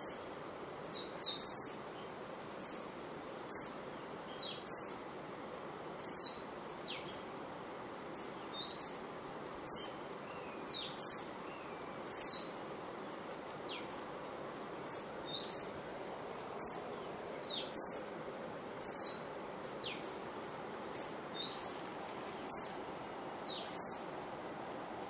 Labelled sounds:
Grey-browed Brushfinch (Arremon assimilis)
- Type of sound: song